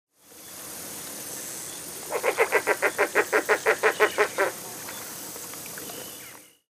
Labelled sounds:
Roseate Spoonbill (Platalea ajaja)
- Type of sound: call
- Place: River Lakes Conservation Area near Viera, Brevard Co, Florida, United States
- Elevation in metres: 0
- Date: 2018-08-20 08:06
- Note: one in tree